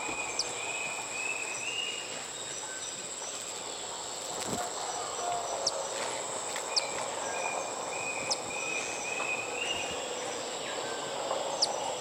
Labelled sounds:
Tufted Coquette (Lophornis ornatus)
- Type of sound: call
- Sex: male
- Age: adult
- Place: Roura - Eskol, French Guiana
- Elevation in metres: 60
- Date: 2023-07-14 07:30
- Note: Call of a male while foraging on flowers